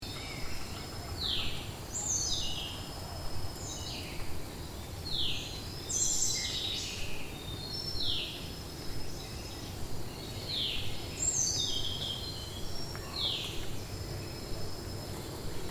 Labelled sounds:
Hainan Blue Flycatcher (Cyornis hainanus)
- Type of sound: song
- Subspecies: hainanus
- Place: Protection forest, five point count on forest interior, Laos university demostration forest, Vientiane Prefecture, Laos
- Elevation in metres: 340
- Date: 2018-11-08 06:30
- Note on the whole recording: Male heard on forest interior from canopy. Recording distance was probably 35 meters